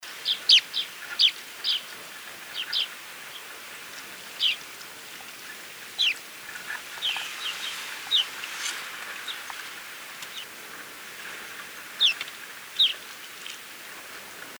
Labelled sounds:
Sclater's Lark (Spizocorys sclateri)
- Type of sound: call, flight call
- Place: Kenhardt (tanks south of town), Northern Cape, South Africa
- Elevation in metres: 950
- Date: 2017-09-16